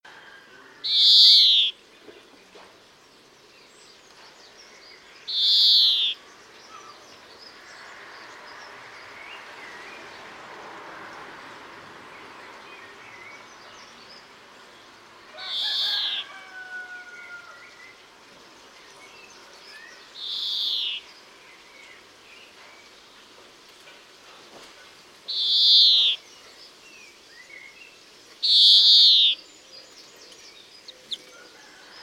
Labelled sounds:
European Greenfinch (Chloris chloris)
- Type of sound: song
- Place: Geel, Antwerpen, Vlaanderen, Belgium
- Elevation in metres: 20
- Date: 2020-05-07 14:05